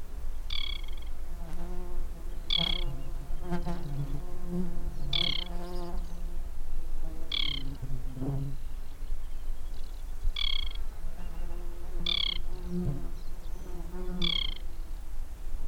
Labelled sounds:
Aquatic Warbler (Acrocephalus paludicola)
- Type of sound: song